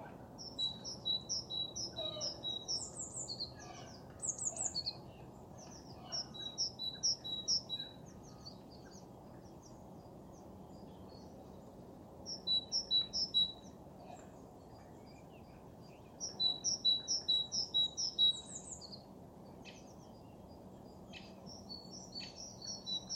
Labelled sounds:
Great Tit (Parus major)
- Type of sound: song